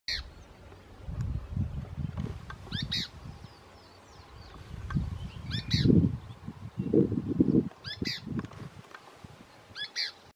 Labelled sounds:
Pale-breasted Spinetail (Synallaxis albescens)
- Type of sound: call
- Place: Cali, Valle del Cauca, Colombia
- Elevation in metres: 950
- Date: 2018-04-23 17:00
- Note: Video available